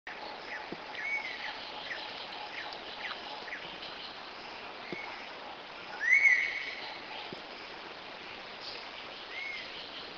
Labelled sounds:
Black Hawk-Eagle (Spizaetus tyrannus)
- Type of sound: song
- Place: Igarape Preto, ESEC Terra do Meio, Altamira/PA, Brazil
- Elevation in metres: 154
- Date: 2008-03-21 13:43